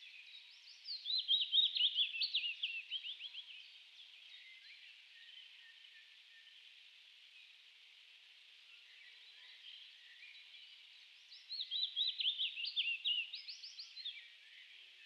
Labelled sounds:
Willow Warbler (Phylloscopus trochilus)
- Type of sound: song